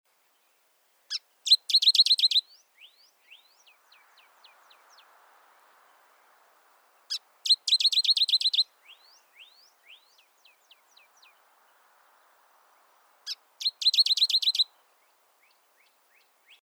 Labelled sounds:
Canyon Towhee (Melozone fusca)
- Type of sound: song
- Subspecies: mesoleuca
- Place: Portal, Arizona, United States
- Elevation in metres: 1400
- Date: 2011-06-27 05:02
- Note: Individual No 2, 2nd cut; something like Cardinal or Pyrrhuloxia in the background